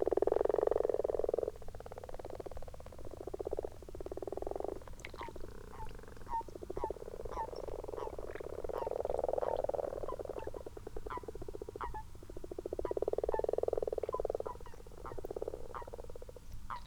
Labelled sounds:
Common Frog (Rana temporaria)
- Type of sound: advertisement call